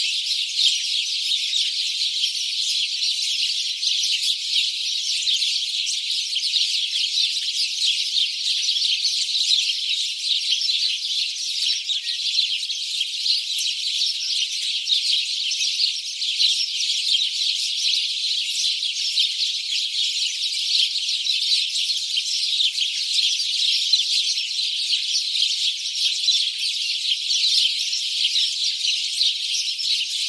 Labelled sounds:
House Sparrow (Passer domesticus)
- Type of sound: song